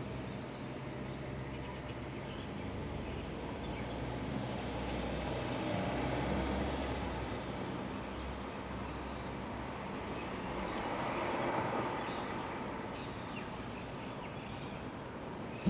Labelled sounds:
Common Myna (Acridotheres tristis)